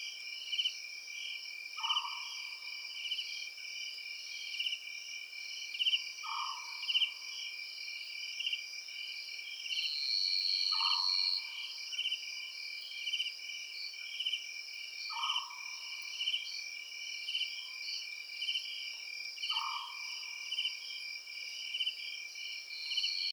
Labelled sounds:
African Scops Owl (Otus senegalensis)
- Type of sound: call